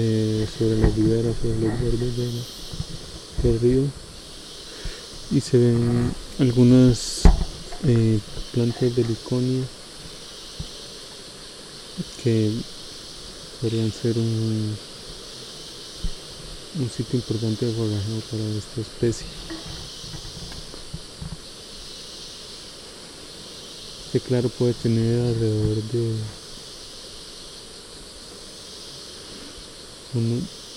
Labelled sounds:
Long-billed Hermit (Phaethornis longirostris)
- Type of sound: song